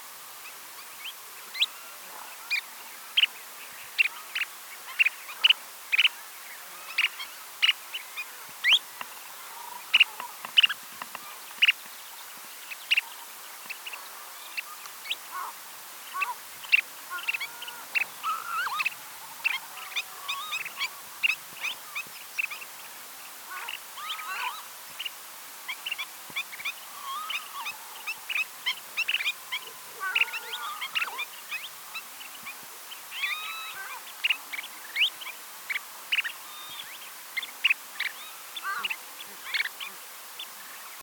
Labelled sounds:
Kentish Plover (Charadrius alexandrinus)
- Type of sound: flight call